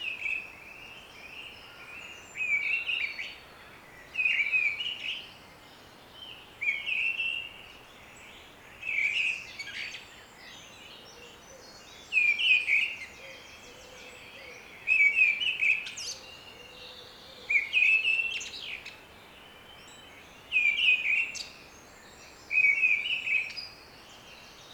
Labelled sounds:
Mistle Thrush (Turdus viscivorus)
- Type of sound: song